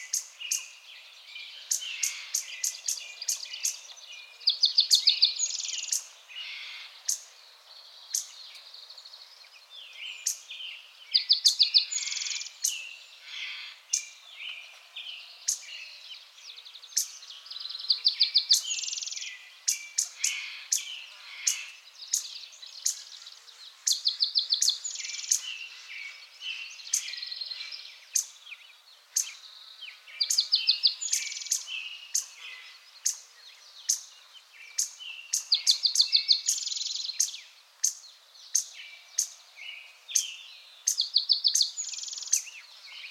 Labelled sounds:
Spotted Towhee (Pipilo maculatus)
- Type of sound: song